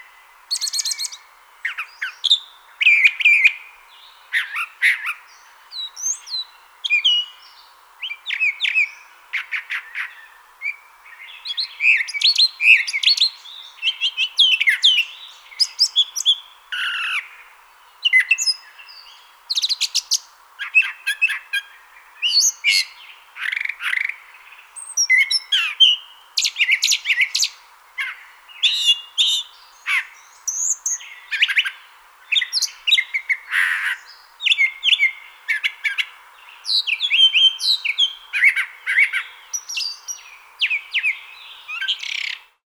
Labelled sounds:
Brown Thrasher (Toxostoma rufum)
- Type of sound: song